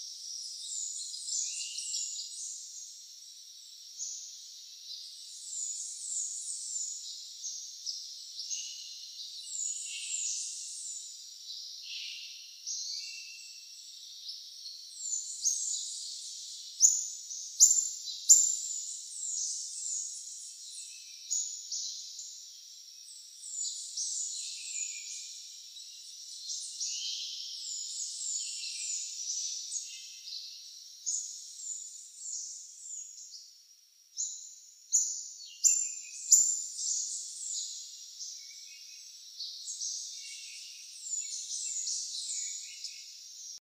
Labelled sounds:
Yellow-olive Flatbill (Tolmomyias sulphurescens)
- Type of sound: song